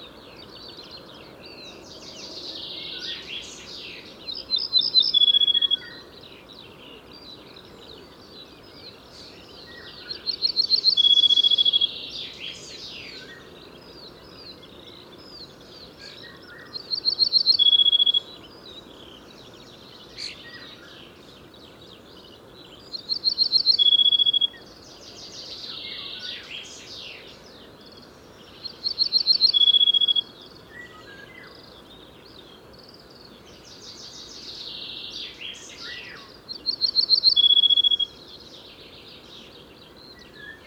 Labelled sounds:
Ortolan Bunting (Emberiza hortulana)
- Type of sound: song